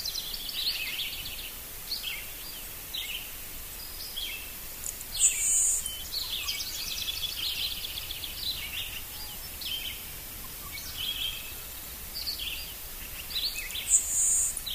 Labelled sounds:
Red-eyed Vireo (Vireo olivaceus)
- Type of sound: song